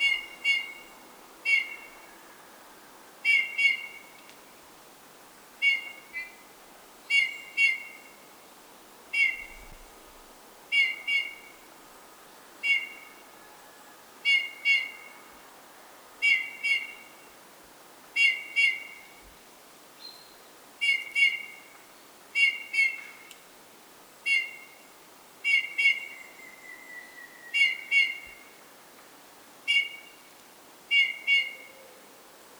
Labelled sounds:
Eurasian Bullfinch (Pyrrhula pyrrhula)
- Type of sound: call